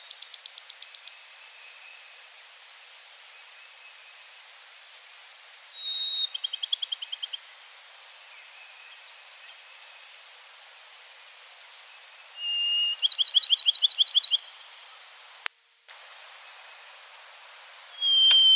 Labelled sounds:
Bachman's Sparrow (Peucaea aestivalis)
- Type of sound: song